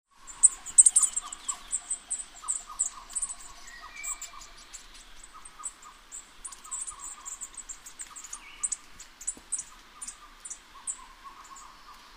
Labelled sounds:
Grey-crowned Tetraka (Xanthomixis cinereiceps)
- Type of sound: call
- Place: Ranomafana National Park, Fianarantsoa, Madagascar
- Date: 2012-10-22 09:00
- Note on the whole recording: Calls, also a juvenile bird calling